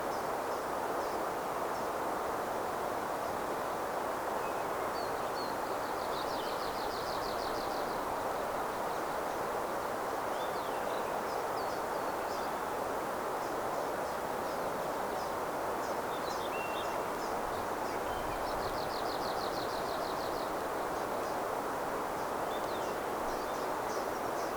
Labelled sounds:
Arctic Warbler (Phylloscopus borealis)
- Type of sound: song